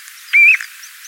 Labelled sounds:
Common Ringed Plover (Charadrius hiaticula)
- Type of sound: call
- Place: Strathy, Highland, Scotland, United Kingdom
- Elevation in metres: 30
- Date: 2016-05-09 12:00